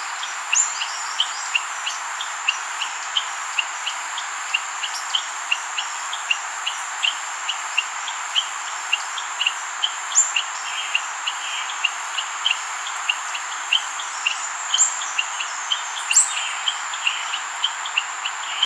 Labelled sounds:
Yellow-olive Flatbill (Tolmomyias sulphurescens)